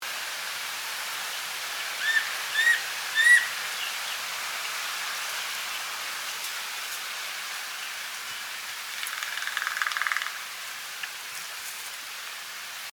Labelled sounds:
Yellow-browed Woodpecker (Piculus aurulentus)
- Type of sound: call, drumming
- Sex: male
- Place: Teresópolis, Rio de Janeiro, Brazil
- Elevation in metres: 1200
- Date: 2017-10-19 14:00
- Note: Drumming and calling on a dead stalk of a tree fern in mature Atlantic rain forest, about 25ft away. Called in with playback to confirm species ID